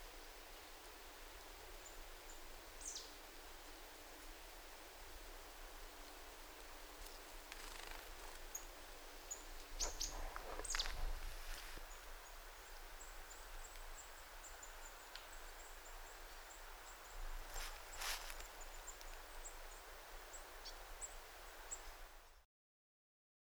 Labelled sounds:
Marsh Tit (Poecile palustris)
- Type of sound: call